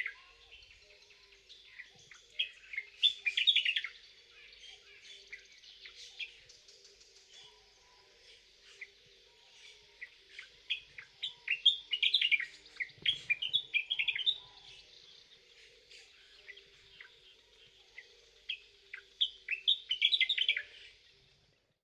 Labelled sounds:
Gray's Grasshopper Warbler (Helopsaltes fasciolatus)
- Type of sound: song